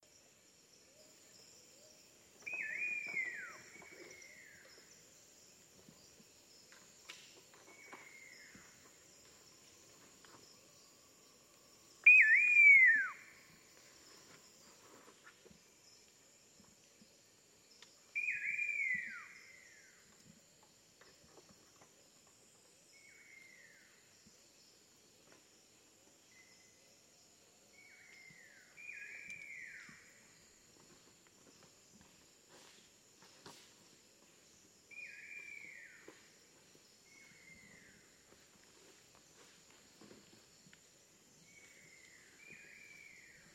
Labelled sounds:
Great Eared Nightjar (Lyncornis macrotis)
- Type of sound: song
- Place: Choam Ksant, Preah Vihear, Cambodia
- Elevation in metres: 110
- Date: 2015-03-06 20:00